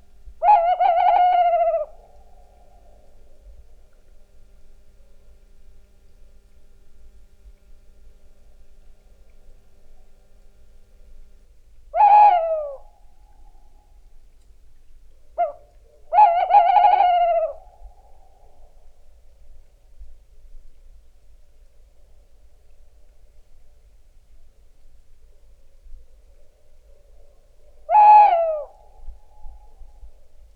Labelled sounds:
Tawny Owl (Strix aluco)
- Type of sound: song